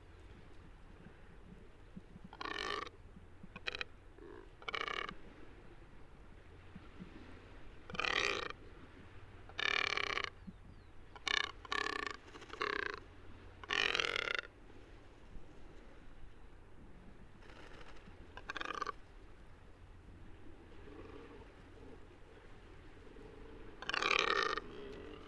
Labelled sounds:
Rock Shag (Leucocarbo magellanicus)
- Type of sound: call